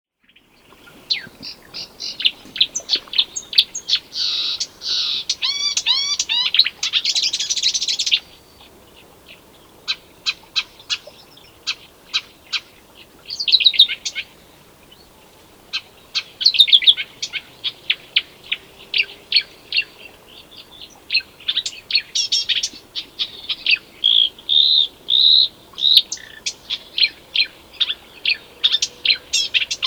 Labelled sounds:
Marsh Warbler (Acrocephalus palustris)
- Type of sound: song
- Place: Stange, Hedmark, Norway
- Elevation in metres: 150
- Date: 2018-06-20 22:05